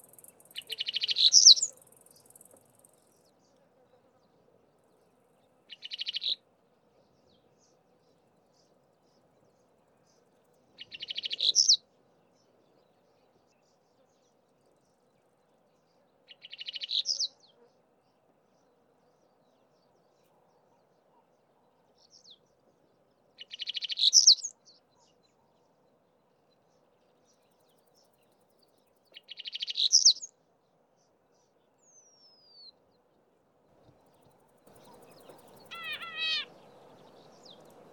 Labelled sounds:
Cinnamon-breasted Bunting (Emberiza tahapisi)
- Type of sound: song